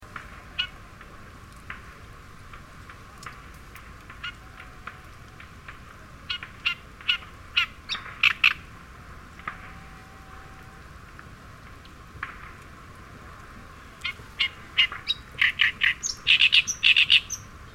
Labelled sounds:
Oriental Reed Warbler (Acrocephalus orientalis)
- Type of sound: song
- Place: Harbin (river), Heilongjiang Province, China
- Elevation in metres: 120
- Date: 2012-06-28 07:20
- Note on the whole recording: Filtered to remove noise of traffic and voices. Singing above the water in small bushes as the edge of the river.. Same individual as XC104847